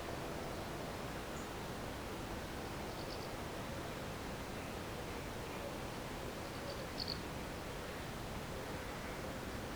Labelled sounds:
Common House Martin (Delichon urbicum)
- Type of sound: call
- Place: Wimborne Dorset, United Kingdom
- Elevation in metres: 20
- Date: 2023-09-02 05:30
- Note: A bit of noise reduction used,flying over garden in the early hours of the morning